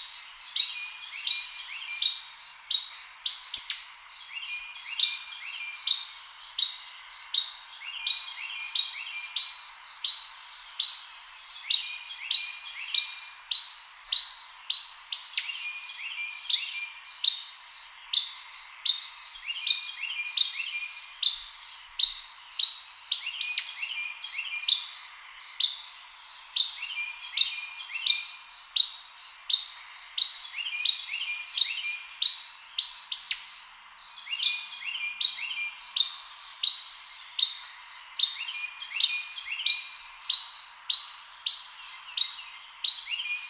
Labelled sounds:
Acadian Flycatcher (Empidonax virescens)
- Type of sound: dawn song